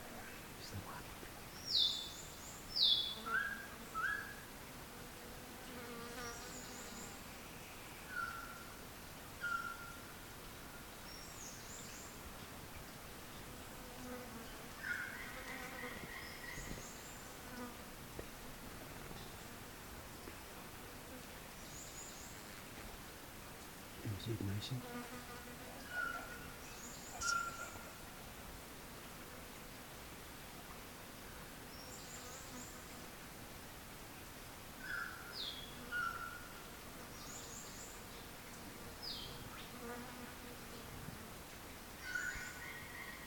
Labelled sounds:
MacGregor's Bowerbird (Amblyornis macgregoriae)
- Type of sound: song
- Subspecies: germana
- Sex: male
- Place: Madang Province, Papua New Guinea
- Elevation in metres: 2500
- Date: 2016-05-11 09:30
- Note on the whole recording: Local guides directed me to the active bower where this recording was made. The bower was somewhat in disarray but the male visited it three times during my recordings. One mimic is that of a small hunting dog which had barked the night before my visit to the bower